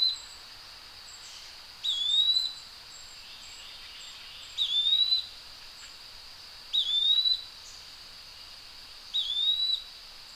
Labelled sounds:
Eastern Wood Pewee (Contopus virens)
- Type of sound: song